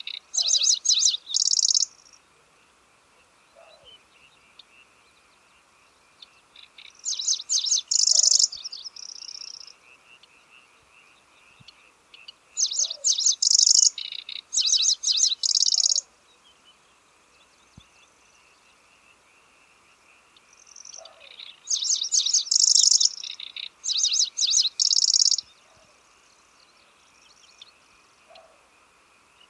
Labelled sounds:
Pallas's Grasshopper Warbler (Helopsaltes certhiola)
- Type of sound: song